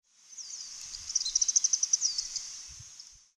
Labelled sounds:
Sooty Swift (Cypseloides fumigatus)
- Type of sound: flight call
- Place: Bom Jardim da Serra, Bom Jardim da Serra, Santa Catarina, Brazil
- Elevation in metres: 1400
- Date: 2014-11-20 08:00